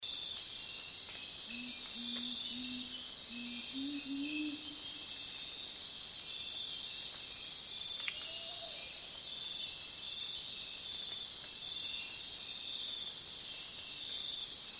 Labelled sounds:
Nocturnal Curassow (Nothocrax urumutum)
- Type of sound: song
- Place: Morona, Datem del Marañón Province, Loreto, Peru
- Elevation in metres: 220
- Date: 2018-08-20 05:00